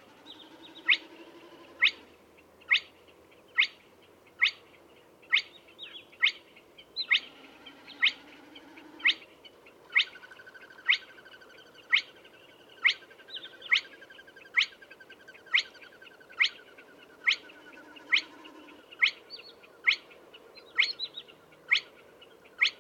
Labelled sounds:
Spotted Crake (Porzana porzana)
- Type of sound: song